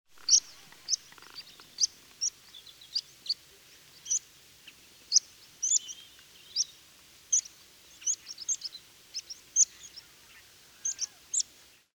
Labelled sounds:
Meadow Pipit (Anthus pratensis)
- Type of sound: flight call
- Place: Kalmthout, Antwerpen, Vlaanderen, Belgium
- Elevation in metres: 20
- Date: 2020-10-23 09:00